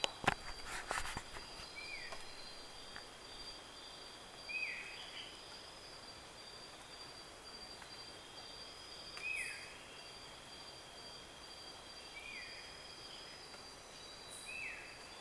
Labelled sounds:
Spotted Wood Kingfisher (Actenoides lindsayi)
- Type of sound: call
- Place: Sibaliw Research Station Panay, Philippines
- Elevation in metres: 800
- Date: 2017-03-14 05:00